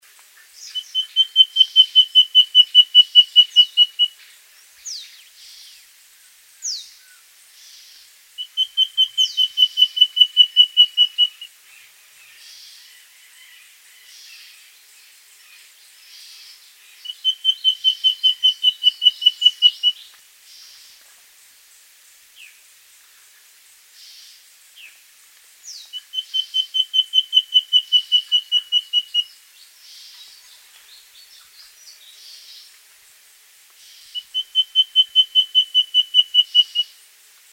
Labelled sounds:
Rufous-breasted Antpitta (Grallaricula leymebambae)
- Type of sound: song
- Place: ACP Abra Patricia-Alto Nieva, San Martín, Peru
- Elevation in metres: 2250
- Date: 2003-09-04 06:30